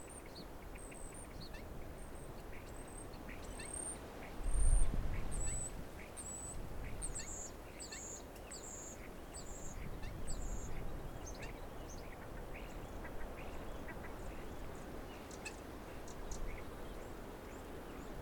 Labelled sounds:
Common Starling (Sturnus vulgaris)